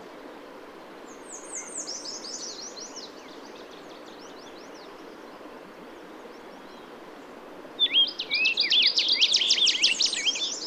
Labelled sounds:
Red Fox Sparrow (Passerella iliaca)
- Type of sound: song